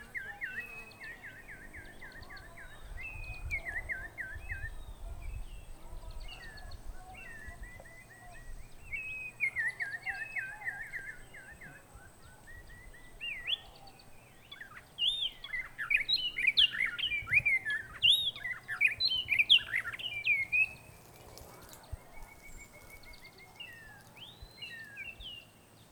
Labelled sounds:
Spotted Palm Thrush (Cichladusa guttata)
- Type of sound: song